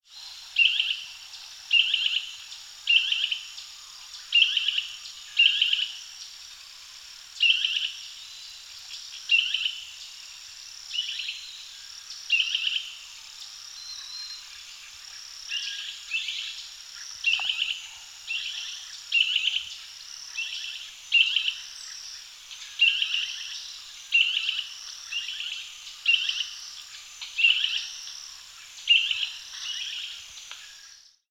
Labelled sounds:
Yellow-throated Flycatcher (Conopias parvus)
- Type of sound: call
- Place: Iracema falls, Presidente Figueiredo, Amazonas, Brazil
- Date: 2006-07-17 08:45
- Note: ID certainty 100%. (Archiv. tape 391 side A track 39 seq. B)